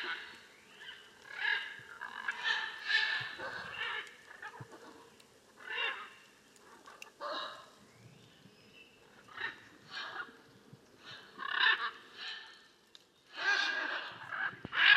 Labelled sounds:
Military Macaw (Ara militaris)
- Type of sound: call